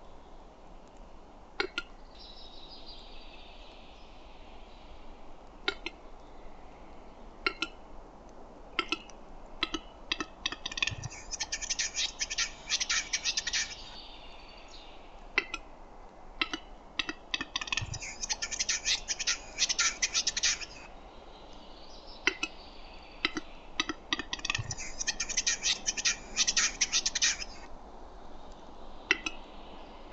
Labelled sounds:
Western Capercaillie (Tetrao urogallus)